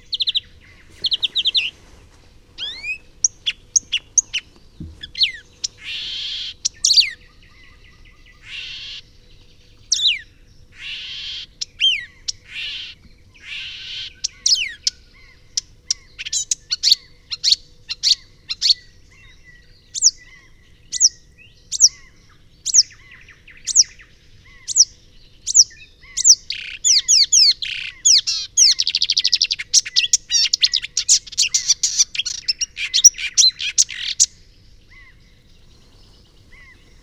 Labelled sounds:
Marsh Warbler (Acrocephalus palustris)
- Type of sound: song